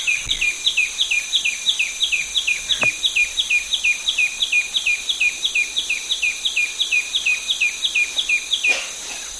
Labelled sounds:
Little Spiderhunter (Arachnothera longirostra)
- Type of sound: call
- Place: Borneo Rainforest Lodge, Danum Valley, Sabah, Borneo, Malaysia
- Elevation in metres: 170
- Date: 2015-04-16 11:00